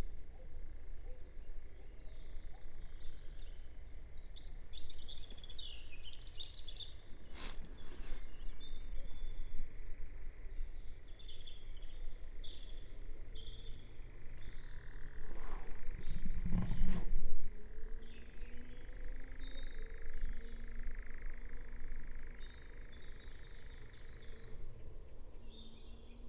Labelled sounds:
European Nightjar (Caprimulgus europaeus)
- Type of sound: song